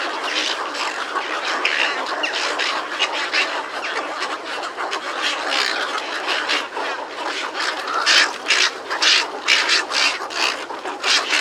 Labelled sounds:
Western Cattle Egret (Bubulcus ibis)